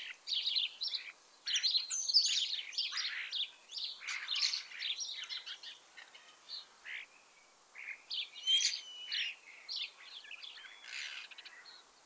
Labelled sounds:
Common Starling (Sturnus vulgaris)
- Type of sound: song